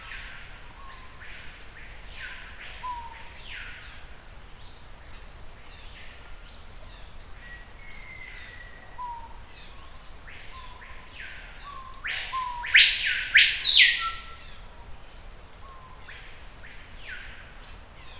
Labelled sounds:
Screaming Piha (Lipaugus vociferans)
- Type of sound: song